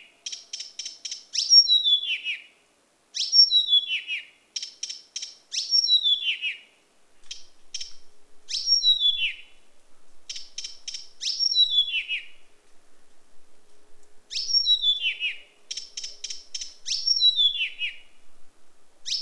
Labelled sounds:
Blyth's Reed Warbler (Acrocephalus dumetorum)